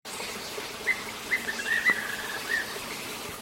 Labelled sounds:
Grey-headed Piprites (Piprites griseiceps)
- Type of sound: song
- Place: Valle Waraská, Honduras
- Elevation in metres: 600
- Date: 2019-03-28 10:00